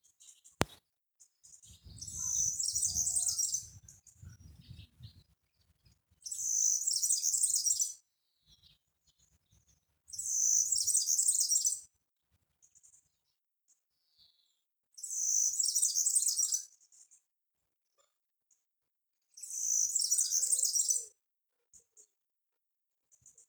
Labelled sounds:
European Serin (Serinus serinus)
- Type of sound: song